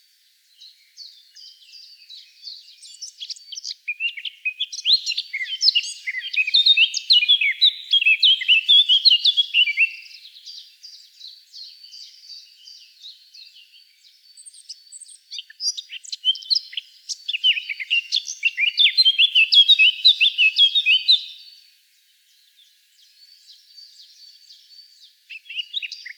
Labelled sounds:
Eurasian Blackcap (Sylvia atricapilla)
- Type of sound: song